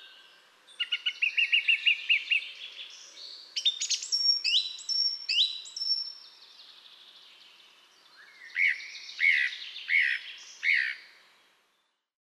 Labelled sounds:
Song Thrush (Turdus philomelos)
- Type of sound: song